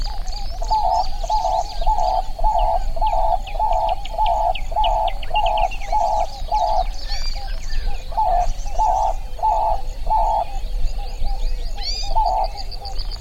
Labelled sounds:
Vinaceous Dove (Streptopelia vinacea)
- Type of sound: song
- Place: Bugungu Airstrip, Murchinson Falls National Park, Uganda
- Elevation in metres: 800
- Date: 2011-07-07 7:28